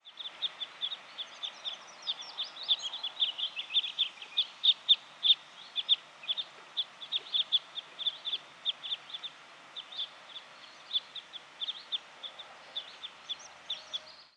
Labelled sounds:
Parrot Crossbill (Loxia pytyopsittacus)
- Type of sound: flight call
- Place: Kåddis, Umeå, Västerbottens län, Sweden
- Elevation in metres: 60
- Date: 2022-08-16 07:00